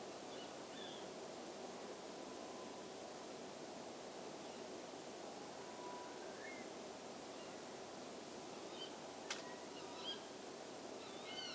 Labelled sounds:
Tawny Owl (Strix aluco)
- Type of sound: call